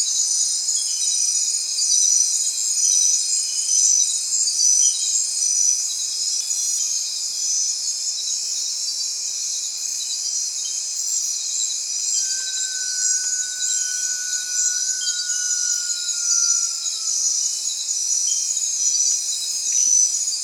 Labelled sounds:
White-winged Potoo (Nyctibius leucopterus)
- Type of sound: song